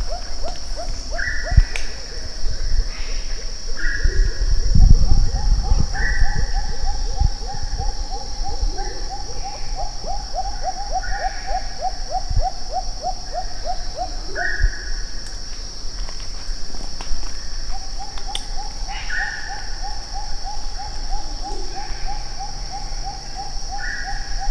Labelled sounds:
Amboyna Cuckoo-Dove (Macropygia amboinensis)
- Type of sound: song